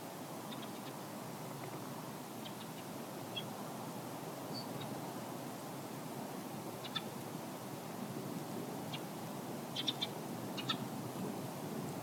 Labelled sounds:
Eurasian Tree Sparrow (Passer montanus)
- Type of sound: call